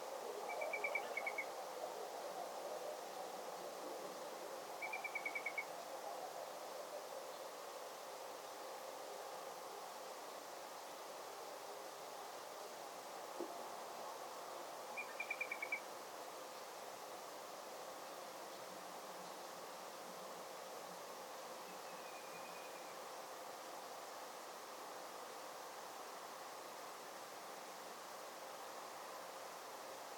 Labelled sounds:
Eurasian Whimbrel (Numenius phaeopus)
- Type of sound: nocturnal flight call
- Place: Ireland (near Cork), Cork City, County Cork, Ireland
- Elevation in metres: 40
- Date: 2021-04-14 01:00
- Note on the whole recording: ls-p1, dodotronic